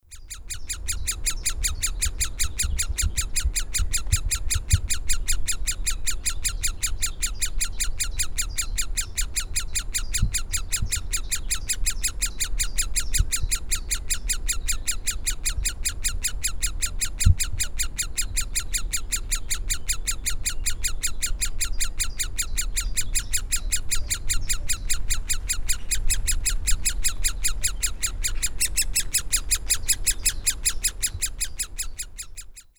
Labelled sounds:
Great Spotted Woodpecker (Dendrocopos major)
- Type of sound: begging call
- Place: Westduinpark, Den Haag, Zuid-Holland, Netherlands
- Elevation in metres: 20
- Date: 2016-06-03 10:30